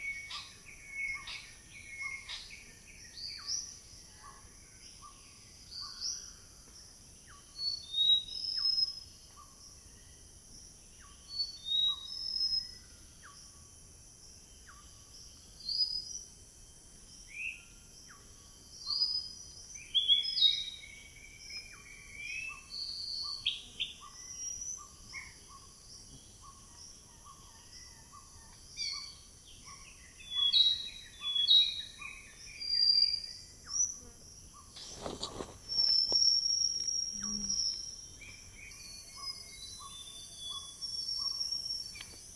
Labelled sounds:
White-crowned Forktail (Enicurus leschenaulti)